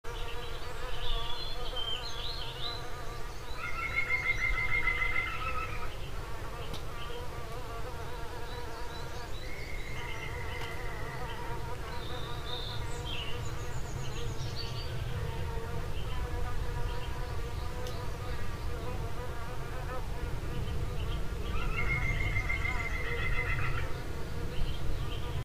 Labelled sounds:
Iberian Green Woodpecker (Picus sharpei)
- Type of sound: song
- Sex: female, male
- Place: cañada de la cruz, santiago pontones, jaén, andalucía, Spain
- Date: 2017-04-04
- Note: Seguramente una pareja